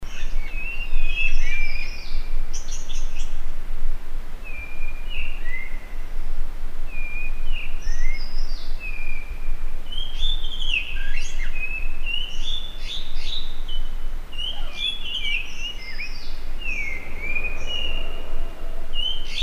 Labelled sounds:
Long-billed Thrush (Zoothera monticola)
- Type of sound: song
- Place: Eaglenest Wildlife Sanctuary, Arunachal Pradesh, India
- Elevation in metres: 2150
- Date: 2011-04-19 17:30
- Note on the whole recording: This is probably a Zootera thrush, singing at dusk, but nobody seems to know which species [accpording to Paul Holt, not Scaly Thrush]